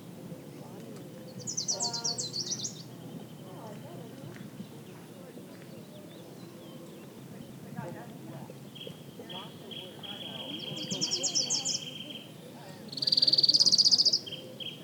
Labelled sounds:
Orange-crowned Warbler (Leiothlypis celata)
- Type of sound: song